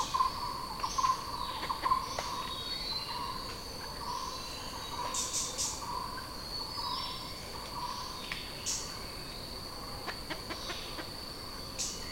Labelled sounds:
Mountain Peacock-Pheasant (Polyplectron inopinatum)
- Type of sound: call